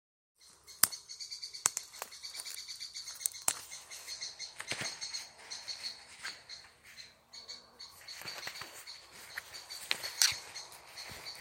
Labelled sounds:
Lesser Spotted Woodpecker (Dryobates minor)
- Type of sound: alarm call
- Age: adult
- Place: Norrsjön Vallentuna municipality, Sweden
- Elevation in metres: 10
- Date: 2020-06-23 07:15
- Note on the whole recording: Adult giving alarm call when i came close to nest with young